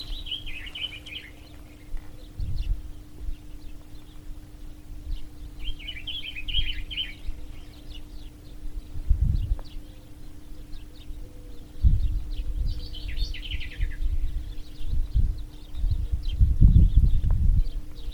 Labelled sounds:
White-crowned Wheatear (Oenanthe leucopyga)
- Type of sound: song
- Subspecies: leucopyga
- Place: Boumalne du Dades, Morocco
- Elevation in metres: 1500
- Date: 2011-03-19